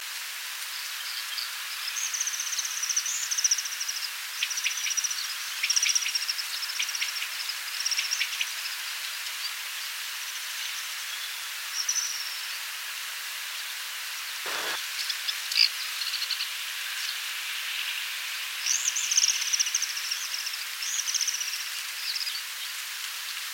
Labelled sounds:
Scarce Swift (Schoutedenapus myoptilus)
- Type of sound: call, flight call
- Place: Igumbilo Ranch, Makete, Njombe, Mbeya Region, Tanzania
- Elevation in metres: 2800
- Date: 2018-12-25 15:00
- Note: Southern Highlands with grass and shrubbery landscape